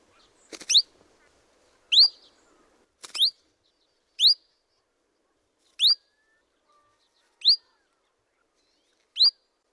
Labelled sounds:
Common Chiffchaff (Phylloscopus collybita)
- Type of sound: call
- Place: Straumsbukta SNI, Norway
- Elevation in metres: 10
- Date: 2013-09-22 10:00
- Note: Same bird as XC148888